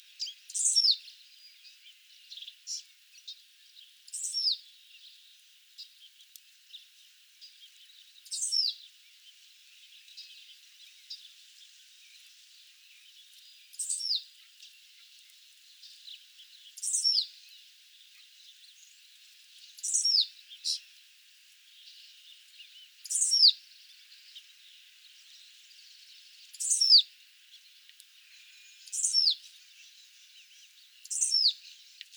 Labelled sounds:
Blue-black Grassquit (Volatinia jacarina)
- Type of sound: song
- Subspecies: splendens
- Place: San Lorenzo Cacaotepec, San Lorenzo Cacaotepec, Oaxaca, Mexico
- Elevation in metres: 1600
- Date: 2022-05-27 07:54